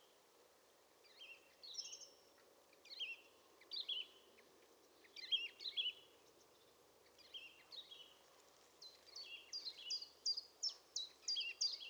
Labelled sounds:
Woodlark (Lullula arborea)